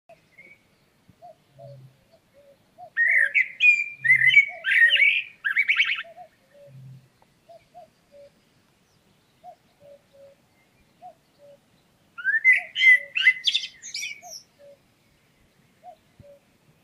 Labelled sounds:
Common Blackbird (Turdus merula)
- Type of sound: song
- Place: Oder-Spree (near Storkow (Mark)), Brandenburg, Germany
- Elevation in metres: 40
- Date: 2018-06-16 03:46